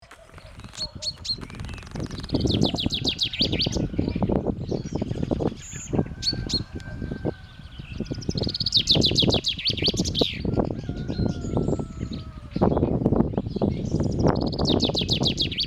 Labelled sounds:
Common Chaffinch (Fringilla coelebs)
- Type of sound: song
- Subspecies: coelebs
- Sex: male
- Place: Toky, Pidvolochys'kyi district, Ternopil's'ka oblast, Ukraine
- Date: 2017-03-29 10:01